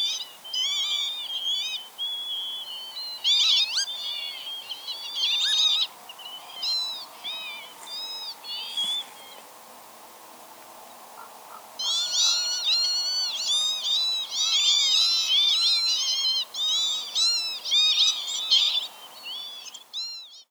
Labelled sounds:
Northern Lapwing (Vanellus vanellus)